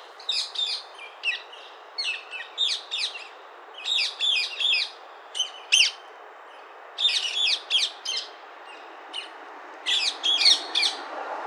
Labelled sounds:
Rose-ringed Parakeet (Psittacula krameri)
- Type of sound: alarm call, call, flight call
- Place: Arrondissement du Havre (near Le Havre), Seine-Maritime, Normandie, France
- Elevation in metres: 30
- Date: 2023-12-14 16:28